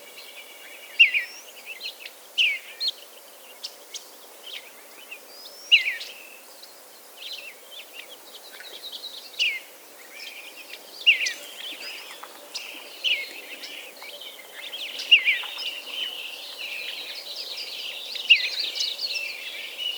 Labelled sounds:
Western Bluebird (Sialia mexicana)
- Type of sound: call
- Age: adult
- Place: Old Blewitt Pass, Kittitas County, Washington, United States
- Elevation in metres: 1300
- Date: 2020-05-01 6:38
- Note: Birds flying from tree to tree and feeding on the ground on a grassy open treed steep slope